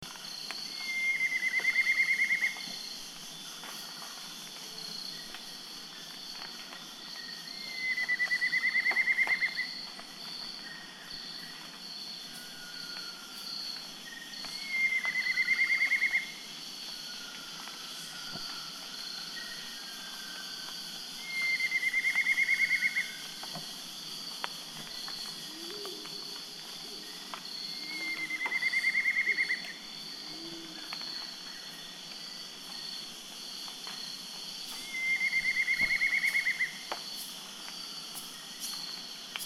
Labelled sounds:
Red-billed Scythebill (Campylorhamphus trochilirostris)
- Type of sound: song
- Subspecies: trochilirostris
- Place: RPPN Estação Veracel, Porto Seguro, Bahia, Brazil
- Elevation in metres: 90
- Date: 2017-04-04 07:00
- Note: FCF2049 - Fonoteca Casa da Floresta